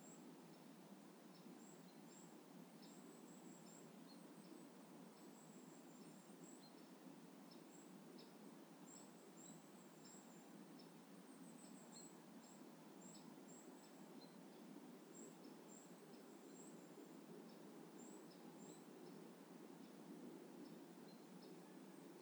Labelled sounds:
Goldcrest (Regulus regulus)
- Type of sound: call